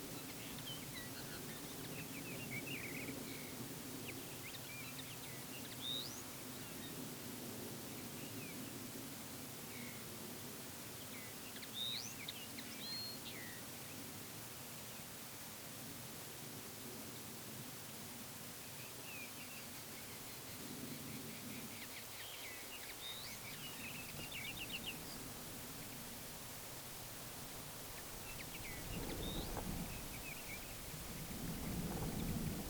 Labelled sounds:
Mistle Thrush (Turdus viscivorus)